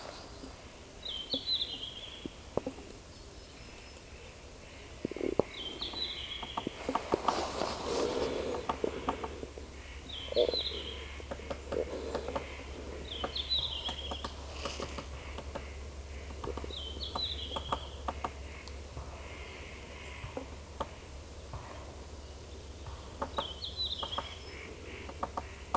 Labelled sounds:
Red-flanked Bluetail (Tarsiger cyanurus)
- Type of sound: song
- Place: Bogdain Khid, Bayanzurkh, Ulaanbaatar, Mongolia
- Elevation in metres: 1700
- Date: 2023-05-22 05:30